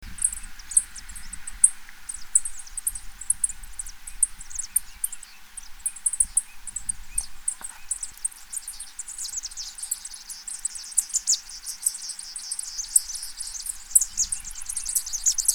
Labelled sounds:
Grassland Yellow Finch (Sicalis luteola)
- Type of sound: call, song
- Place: Iacanga, São Paulo, Brazil
- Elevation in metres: 440
- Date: 2017-01-30 16:00
- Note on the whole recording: FCF 1929